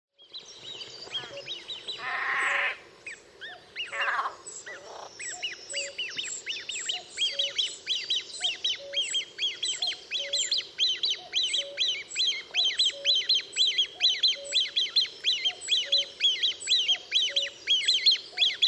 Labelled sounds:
Great Crested Grebe (Podiceps cristatus)
- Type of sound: call
- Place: Moerbeke, Oost-Vlaanderen, Belgium
- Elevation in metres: 10
- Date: 2021-06-09 09:00
- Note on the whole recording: Calls of a medium-sized pullus and an adult calling once in a while to keep the young close-by. Both parents each had one young to feed